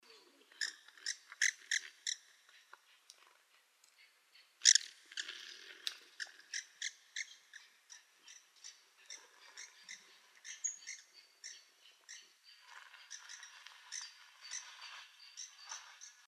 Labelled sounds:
Berylline Hummingbird (Saucerottia beryllina)
- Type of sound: call
- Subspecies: viola
- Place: Minas Nuevas, Álamos, Sonora, Mexico
- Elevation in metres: 400
- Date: 2014-12-22 08:42
- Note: Arroyo Aquamarina; wintering birds (altitudinal migrant); two birds interacting in flight